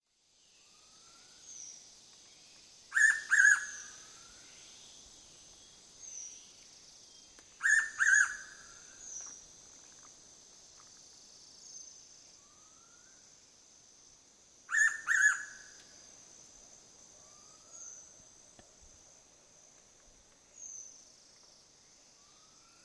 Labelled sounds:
Hooded Pitta (Pitta sordida)
- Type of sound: song
- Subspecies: mefoorana
- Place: near Namber, Numfor Barat, Kabupaten Biak Numfor, Papua, Indonesia
- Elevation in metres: 90
- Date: 2017-10-06 10:30